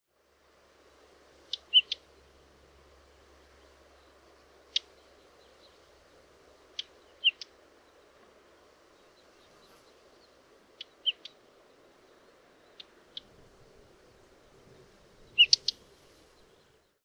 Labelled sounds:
Whinchat (Saxicola rubetra)
- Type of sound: call
- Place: Landskrona, Skåne län, Sweden
- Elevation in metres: 20
- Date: 2013-06-10 12:00
- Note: Call / alarm call, sex uncertain